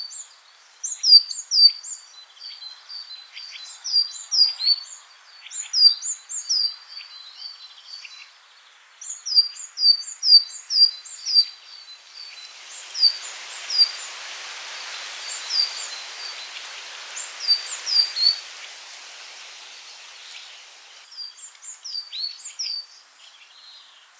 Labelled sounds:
Great Tit (Parus major)
- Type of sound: call, song, alternation song
- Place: Egelsee S near Hofstetten, Landsberg, Oberbayern, Bayern, Germany
- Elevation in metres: 650
- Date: 2024-02-04 09:46